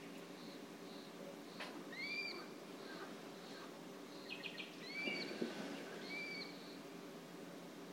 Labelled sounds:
Little Grebe (Tachybaptus ruficollis)
- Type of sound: nocturnal flight call
- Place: Dosolo (near Villastrada), Provincia di Mantova, Lombardia, Italy
- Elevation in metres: 20
- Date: 2020-05-02 00:05